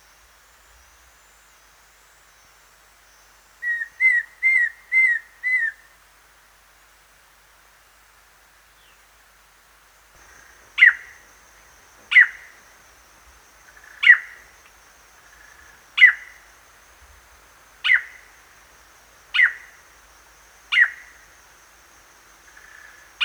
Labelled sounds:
White-shouldered Antbird (Percnostola melanoceps)
- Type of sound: song